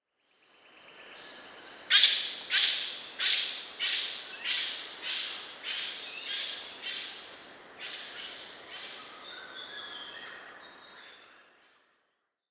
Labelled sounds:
Australian King Parrot (Alisterus scapularis)
- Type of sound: flight call
- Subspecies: scapularis
- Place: Nightcap National Park (near Nightcap), New South Wales, Australia
- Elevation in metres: 460
- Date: 2015-05-29 08:00